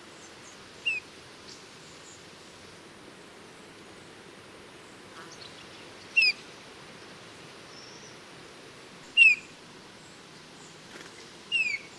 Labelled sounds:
Eurasian Bullfinch (Pyrrhula pyrrhula)
- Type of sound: call